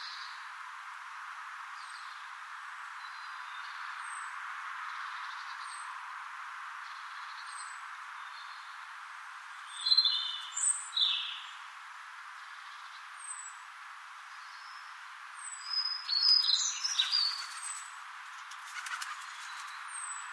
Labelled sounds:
European Robin (Erithacus rubecula)
- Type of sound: song